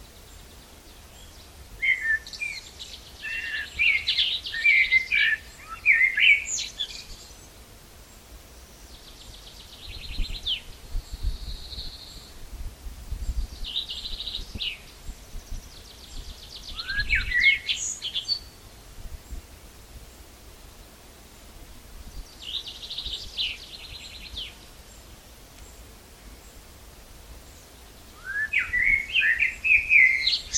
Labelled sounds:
Common Blackbird (Turdus merula)
- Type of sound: song